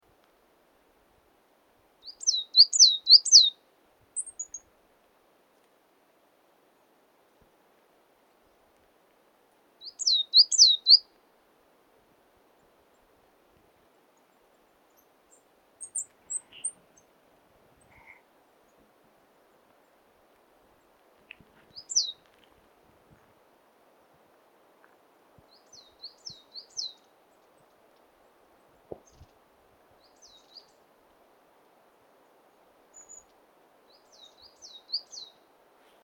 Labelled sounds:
Coal Tit (Periparus ater)
- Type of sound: song
- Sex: male
- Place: Sierra de Béjar (near Béjar), Salamanca, Castile and León, Spain
- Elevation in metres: 1240
- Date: 2022-01-11 12:00
- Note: En zona de pinos, se escucha de fondo un Herrerillo capuchino casi al final de la grabación y también se escucha un posible Reyezuelo listado